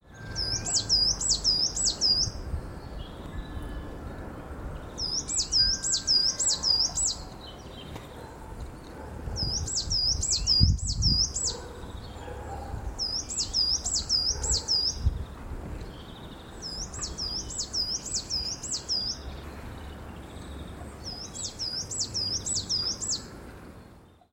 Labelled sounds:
Coal Tit (Periparus ater)
- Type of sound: song
- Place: Berlin, Berlin, Germany
- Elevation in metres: 70
- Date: 2012-04-18 00:00